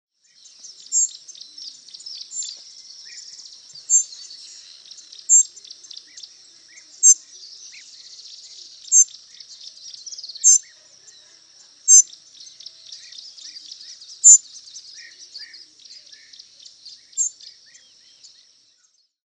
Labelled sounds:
African Grey Flycatcher (Melaenornis microrhynchus)
- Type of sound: call
- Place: Kilimanjaro Golf and Wildlife Estate, Usa River, Arusha, Tanzania
- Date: 2019-10-28 10:30
- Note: Calls of a juvenile bird